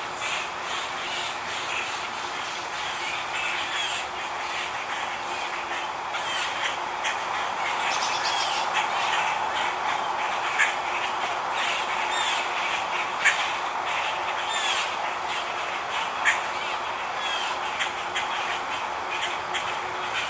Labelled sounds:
Common Grackle (Quiscalus quiscula)
- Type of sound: flight call